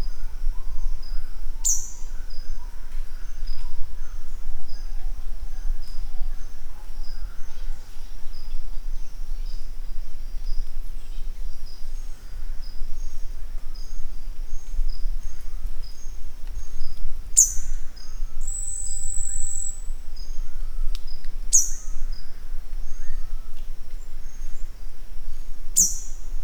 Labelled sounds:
Chestnut-capped Warbler (Basileuterus delattrii)
- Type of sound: call